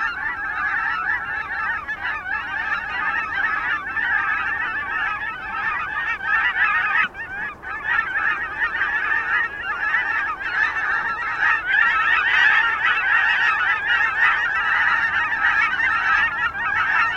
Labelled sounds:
Cackling Goose (Branta hutchinsii)
- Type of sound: call